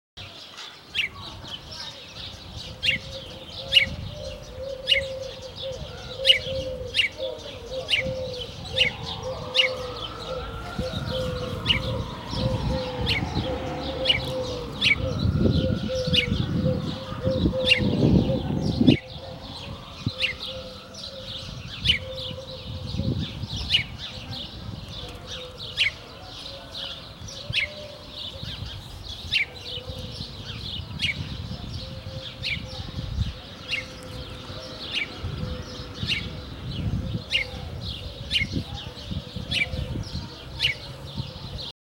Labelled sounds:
House Sparrow (Passer domesticus)
- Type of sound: song
- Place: Drăgășani, Municipiul Drăgășani, Județul Vâlcea, Romania
- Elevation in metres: 160
- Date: 2015-03-15 17:00